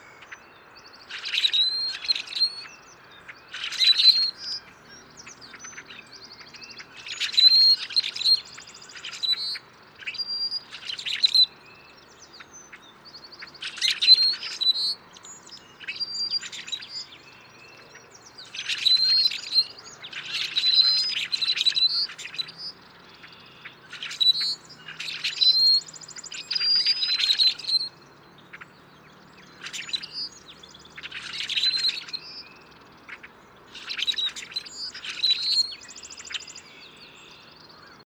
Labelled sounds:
Rusty Blackbird (Euphagus carolinus)